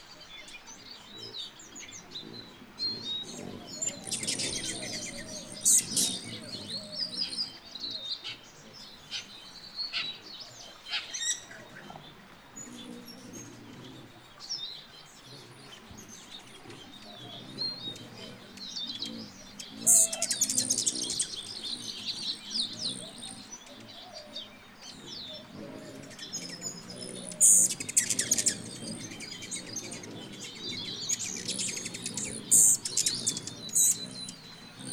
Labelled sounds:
Rufous Hummingbird (Selasphorus rufus)
- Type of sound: call